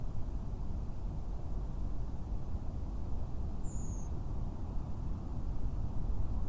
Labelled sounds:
Redwing (Turdus iliacus)
- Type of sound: call, flight call, nocturnal flight call
- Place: Filey, North Yorkshire, England, United Kingdom
- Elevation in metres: 40
- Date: 2021-05-22 22:45